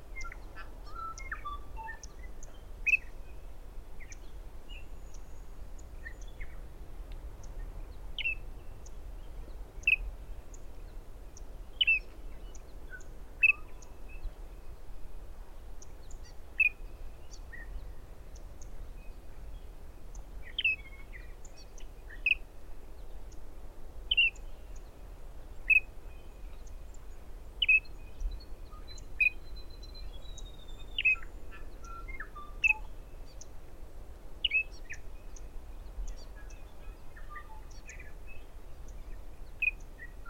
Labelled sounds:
New Zealand Fernbird (Poodytes punctatus)